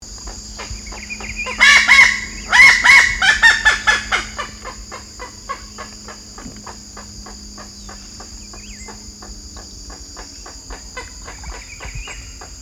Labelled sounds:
Chestnut-bellied Guan (Penelope ochrogaster)
- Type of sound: call
- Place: Fazenda Santa Tereza, Rio Pixaim, Mato Grosso, Brazil
- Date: 2009-05-20 17:12